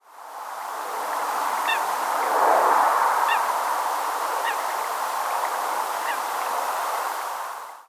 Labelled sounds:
Eurasian Coot (Fulica atra)
- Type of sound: flight call
- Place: Hägendorf, Olten, Solothurn, Switzerland
- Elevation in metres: 500
- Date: 2018-03-24 20:11